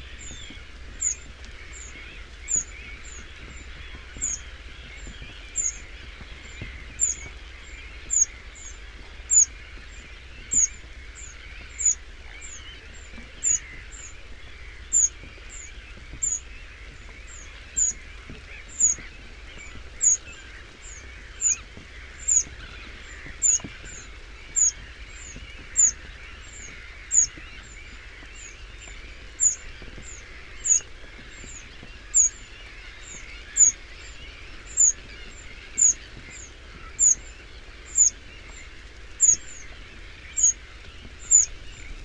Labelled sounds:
Eurasian Wren (Troglodytes troglodytes)